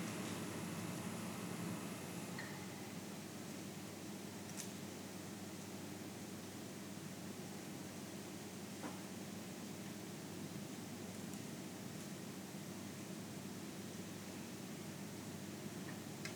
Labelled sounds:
Eurasian Eagle-Owl (Bubo bubo)
- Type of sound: song